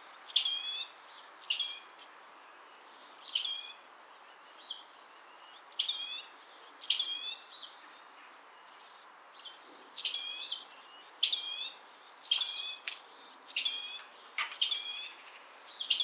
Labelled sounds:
Great Tit (Parus major)